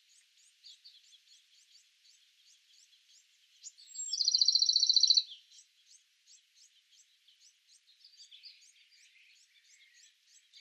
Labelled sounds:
Bewick's Wren (Thryomanes bewickii)
- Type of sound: song